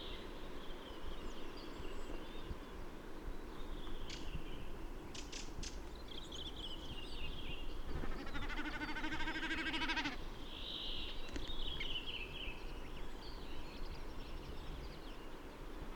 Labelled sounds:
Common Snipe (Gallinago gallinago)